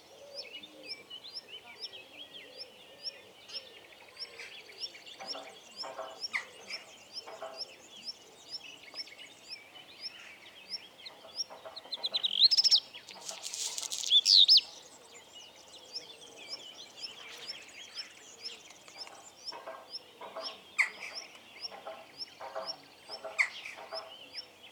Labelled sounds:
Black Redstart (Phoenicurus ochruros)
- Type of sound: song